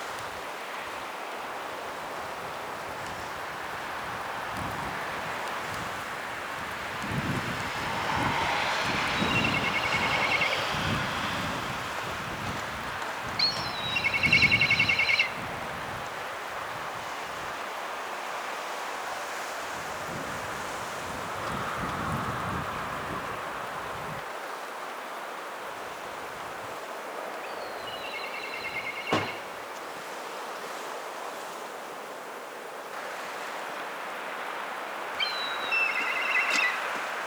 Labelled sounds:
Black Kite (Milvus migrans)
- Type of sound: flight call